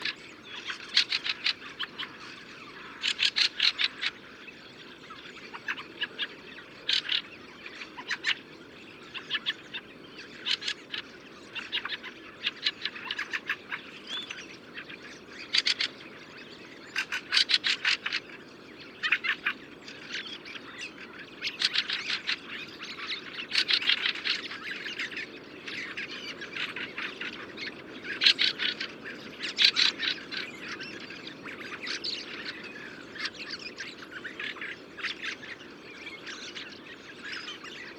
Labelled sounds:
Fieldfare (Turdus pilaris)